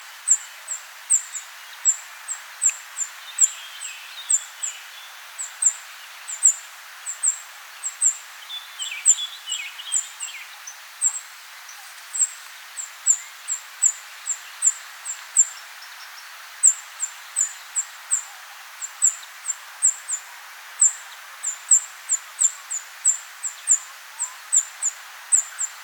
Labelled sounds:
Mangrove Sunbird (Anthreptes gabonicus)
- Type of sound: call
- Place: Ouidah, Ouidah, Atlantique, Benin
- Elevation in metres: 10
- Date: 2014-03-29 07:45
- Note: Low frequencies filtered out to remove roar of ocean surf. Recorded with Olympus LS-11 and Sennheiser ME67